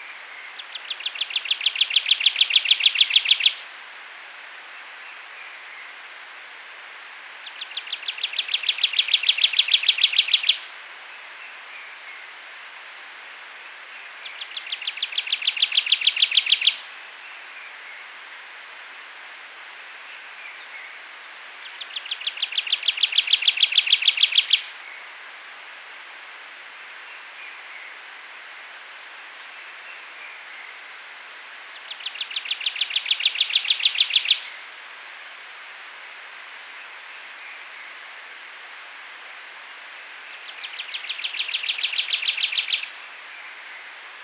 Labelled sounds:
Evergreen Forest Warbler (Bradypterus lopezi)
- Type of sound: song